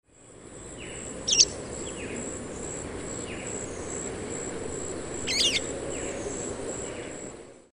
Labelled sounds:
Polynesian Starling (Aplonis tabuensis)
- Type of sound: call
- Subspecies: brevirostris
- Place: Upolu, Vailima, Villa Vailima, Western Samoa
- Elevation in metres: 190
- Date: 2012-07-13 14:06
- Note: Bird sitting in mid strata of a tree in a park -used:no